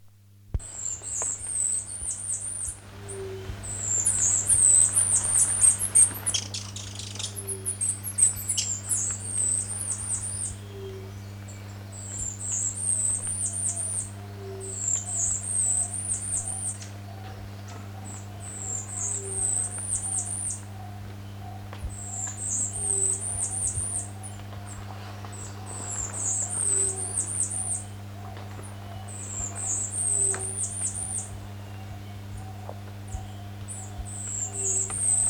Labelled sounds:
Tanager Finch (Oreothraupis arremonops)
- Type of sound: song
- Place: Bellavista Research Station, Mindo, Ecuador
- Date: 2002-10-04 07:00
- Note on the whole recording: Perch height 1.5 m. Distance to mike: 10 m. Response to playback. Bird approached on playback. pair present, but only one singing long series of songs before and after playback . Habitat: Montane forest (>1000 m asl), Bamboo/Chusquea. Ref: EC04A193